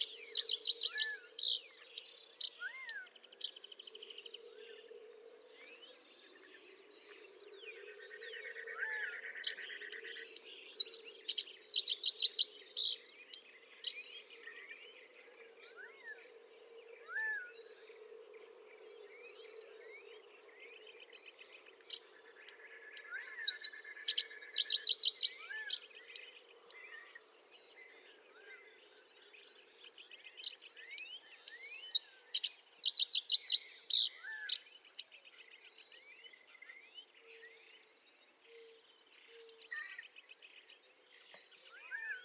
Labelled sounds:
Botteri's Sparrow (Peucaea botterii)
- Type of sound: song